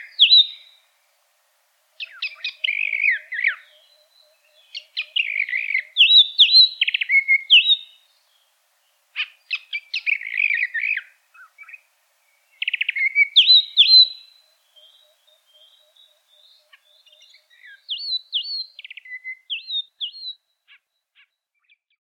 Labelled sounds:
Chestnut-vented Warbler (Curruca subcoerulea)
- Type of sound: call